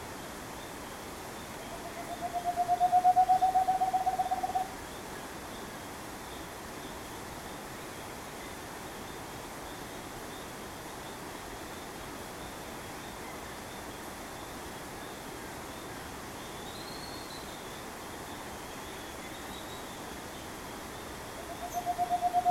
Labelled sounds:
Moustached Antpitta (Grallaria alleni)
- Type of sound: song
- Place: Otun Quimbaya, Pereira, Risaralda, Colombia
- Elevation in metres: 1943
- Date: 2011-02-15 08:16
- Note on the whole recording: Natural song. Distance to mic. 3.5m, singing from top of boulder 1.5m above ground, different individual from 14/02